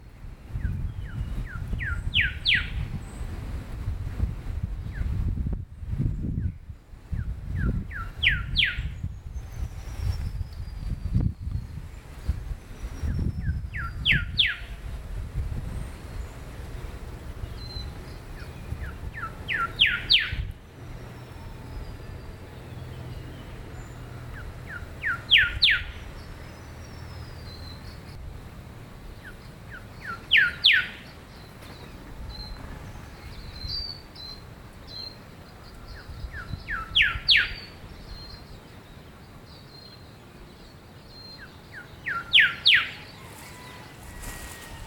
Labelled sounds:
Australian Golden Whistler (Pachycephala pectoralis)
- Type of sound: call, song
- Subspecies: xanthoprocta
- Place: Norfolk Island Botanic Gardens, Norfolk Island, Australia
- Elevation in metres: 170
- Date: 2018-08-13 07:30